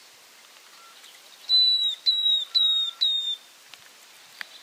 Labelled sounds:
Northern Beardless Tyrannulet (Camptostoma imberbe)
- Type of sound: song
- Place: Florida Canyon, Pima, Arizona, United States
- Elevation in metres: 1400
- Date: 2015-06-04 09:45